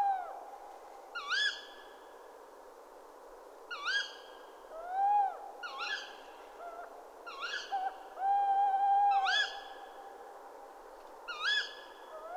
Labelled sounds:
Tawny Owl (Strix aluco)